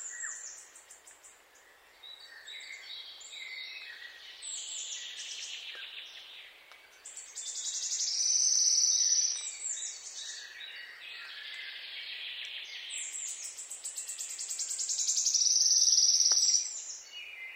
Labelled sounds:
Wood Warbler (Phylloscopus sibilatrix)
- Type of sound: song